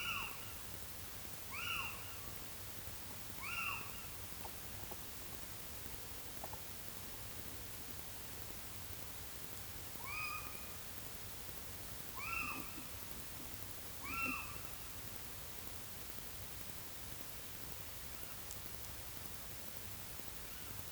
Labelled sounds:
Little Owl (Athene noctua)
- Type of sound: call